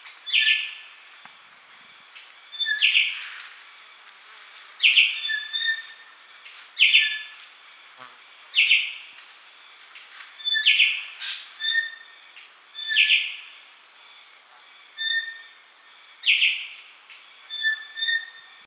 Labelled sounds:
Hair-crested Drongo (Dicrurus hottentottus)
- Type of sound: call